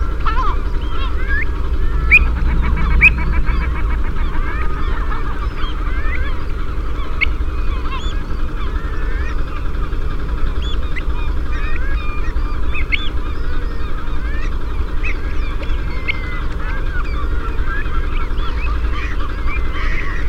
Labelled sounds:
Pied Avocet (Recurvirostra avosetta)
- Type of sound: alarm call